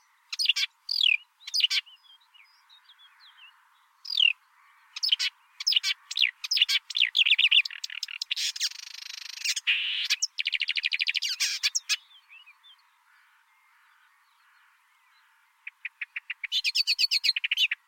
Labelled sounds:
Marsh Warbler (Acrocephalus palustris)
- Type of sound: song